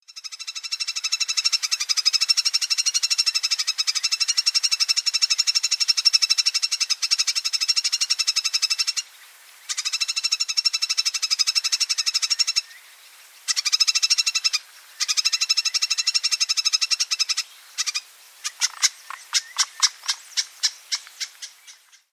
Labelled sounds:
Grey Sunbird (Cyanomitra veroxii)
- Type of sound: alarm call, flight call
- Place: Kowie River valley, Bathurst District, Eastern Cape, South Africa
- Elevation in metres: 110
- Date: 2021-05-22 09:36